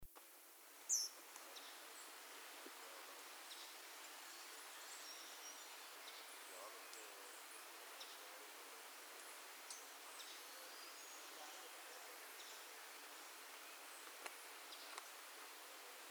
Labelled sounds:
Variegated Flycatcher (Empidonomus varius)
- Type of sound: call
- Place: Hotel Donati, Itatiaia NP, Rio de Janeiro state, Brazil
- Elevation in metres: 950
- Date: 2006-11-16 08:00
- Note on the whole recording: Response to playback from pair (same as last cut) at edge of opening beside montane forest. Some duetting given when pair reunited after being separated (probably aggressive territorial behavior in response to playback)